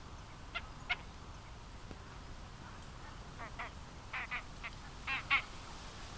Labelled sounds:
Great Crested Grebe (Podiceps cristatus)
- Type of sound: call
- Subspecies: cristatus
- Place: Montfoort, Lopik, Utrecht, Netherlands
- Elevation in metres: 0
- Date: 2019-10-05 08:46